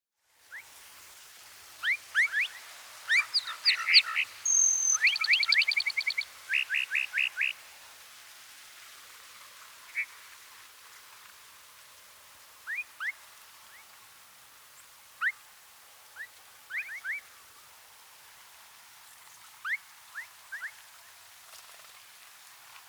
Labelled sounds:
Lark Bunting (Calamospiza melanocorys)
- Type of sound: call, flight call, song
- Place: Kansas Settlement area, near Willcox, Cochise County, Arizona, United States
- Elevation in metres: 1300
- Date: 2012-02-05 12:45
- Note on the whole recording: wintering flock